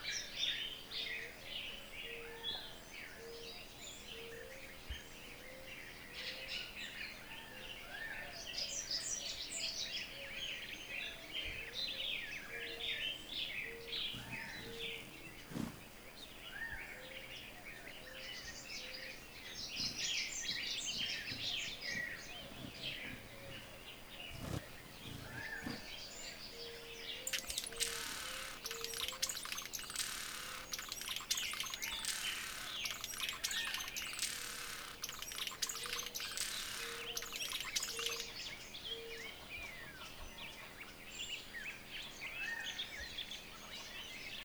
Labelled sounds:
Blue-throated Mountaingem (Lampornis clemenciae)
- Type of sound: radio static song